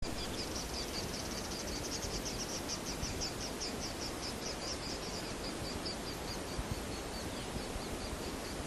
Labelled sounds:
Chestnut-collared Swift (Streptoprocne rutila)
- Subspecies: brunnitorques
- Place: Peru Alto Nieve, east of Abra Patricia, San Martín, Peru
- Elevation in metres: 1900
- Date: 2006-06-27 10:00